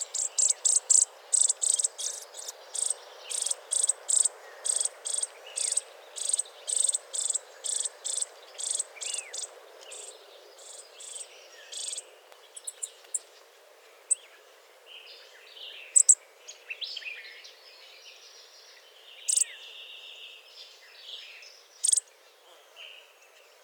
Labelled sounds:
Chipping Sparrow (Spizella passerina)
- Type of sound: begging call